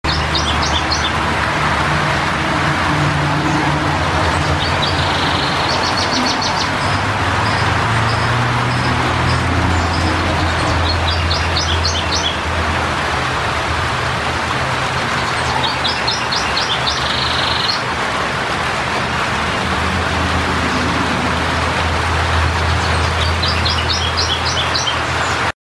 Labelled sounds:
House Wren (Troglodytes aedon)
- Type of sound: song
- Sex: male
- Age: adult
- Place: Los Chancos, San Pedro, Valle del Cauca, Colombia
- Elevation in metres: 980
- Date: 2020-06-14 16:30
- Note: Se realizo registro con el ave a la vista y posando en una malla de alambre al lado de carretera principal